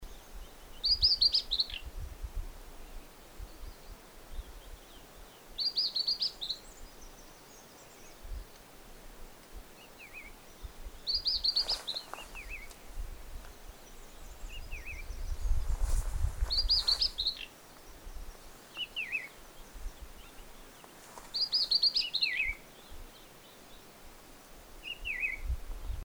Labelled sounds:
Collared Bush Robin (Tarsiger johnstoniae)
- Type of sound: song
- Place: Yushan National Park, Nantou County, Taiwan
- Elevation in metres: 3700
- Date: 2012-05-24 06:25